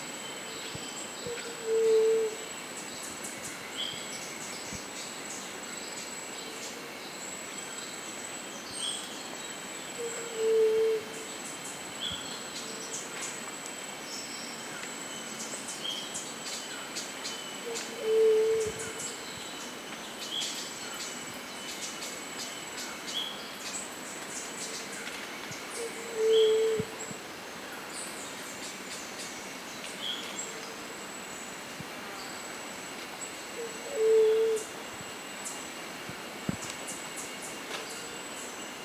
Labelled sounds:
White-tipped Dove (Leptotila verreauxi)
- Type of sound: song
- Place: Rio Claro, Doradal, Antioquia, Colombia
- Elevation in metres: 400
- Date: 2018-07-10 07:30